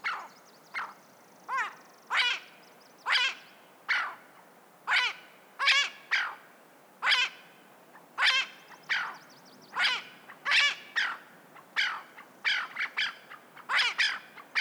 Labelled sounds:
Verreaux's Monal-Partridge (Tetraophasis obscurus)
- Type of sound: song